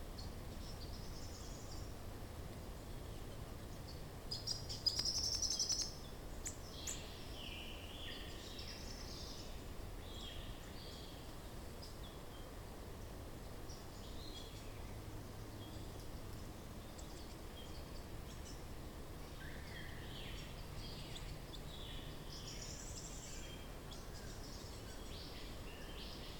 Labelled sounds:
Atherton Scrubwren (Sericornis keri)
- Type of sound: call